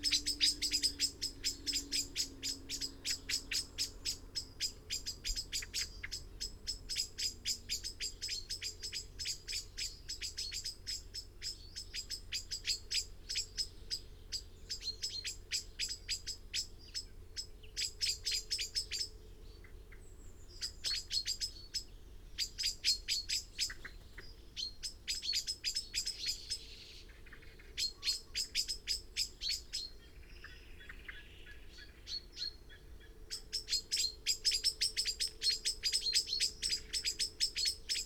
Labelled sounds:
Common Blackbird (Turdus merula)